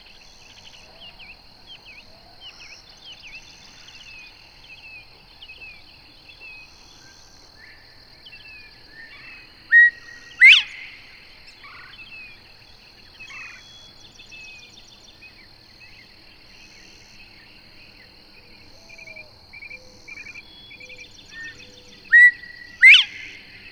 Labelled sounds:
Northern Bobwhite (Colinus virginianus)
- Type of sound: song